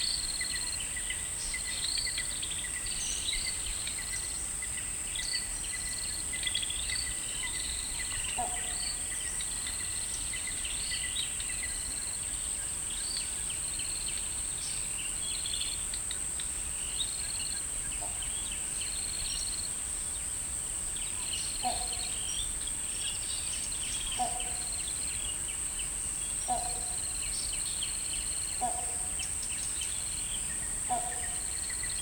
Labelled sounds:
Great Hornbill (Buceros bicornis)